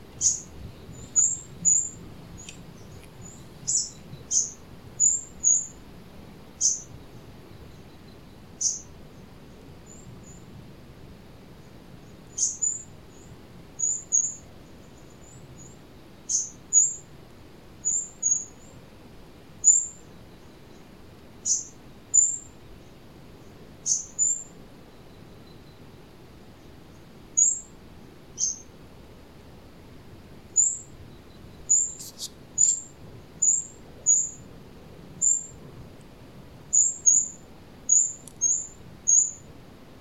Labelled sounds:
Black-throated Sunbird (Aethopyga saturata)
- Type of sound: call
- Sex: male
- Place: Hin Tok, Mueang Nakhon Si Thammarat District, Chang Wat Nakhon Si Thammarat, Thailand
- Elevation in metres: 950
- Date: 2020-12-12 09:30